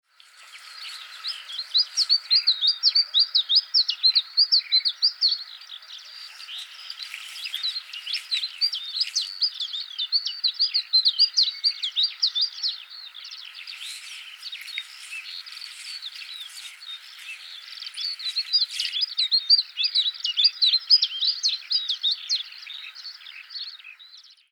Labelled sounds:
Common Chiffchaff (Phylloscopus collybita)
- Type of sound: song
- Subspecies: tristis
- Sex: male
- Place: Gmina Bieżuń (near Karniszyn), żuromiński, mazowieckie, Poland
- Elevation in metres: 110
- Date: 2015-05-05 08:00
- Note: Same bird XC240007 ; XC240133